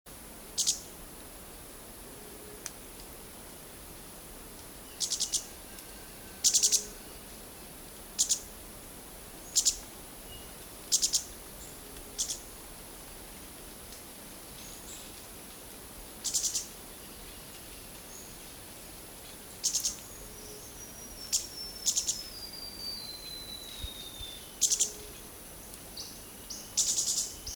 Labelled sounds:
Star-throated Antwren (Rhopias gularis)
- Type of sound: call
- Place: Atibaia, São Paulo, Brazil
- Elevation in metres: 800
- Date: 2014-09-15 08:30